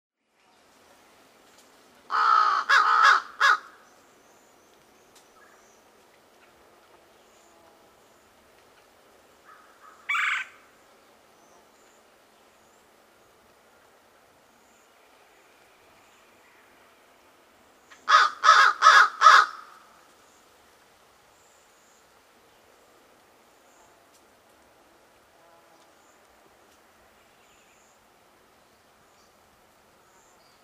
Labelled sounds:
American Crow (Corvus brachyrhynchos)
- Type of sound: call
- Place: Flamingo Campground, Everglades National Park, Florida, United States
- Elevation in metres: 0
- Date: 2014-05-24 11:21
- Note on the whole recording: 1/2 dozen in tree